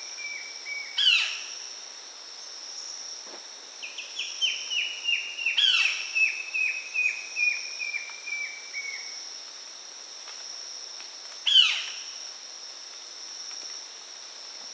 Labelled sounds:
White-bellied Woodpecker (Dryocopus javensis)
- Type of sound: call